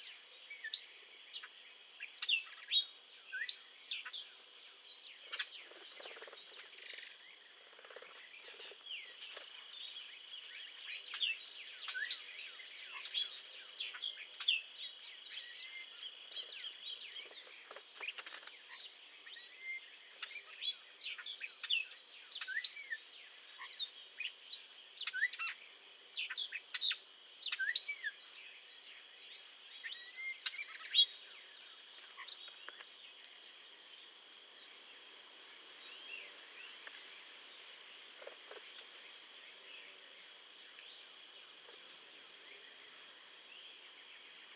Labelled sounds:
Hooded Oriole (Icterus cucullatus)